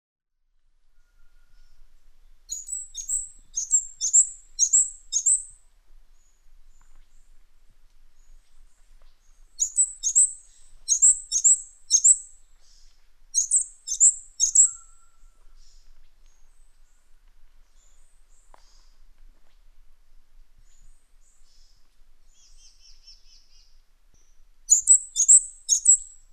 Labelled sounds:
White-bellied Emerald (Chlorestes candida)
- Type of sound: song
- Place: PN Yaxhá, Petén, Guatemala
- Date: 2024-02-20 16:00